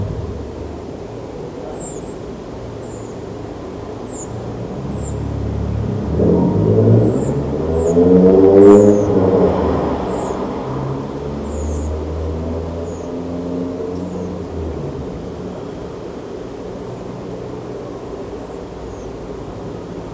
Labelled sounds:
Redwing (Turdus iliacus)
- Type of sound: call, flight call, nocturnal flight call
- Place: Filey, North Yorkshire, England, United Kingdom
- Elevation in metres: 50
- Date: 2024-03-29 19:12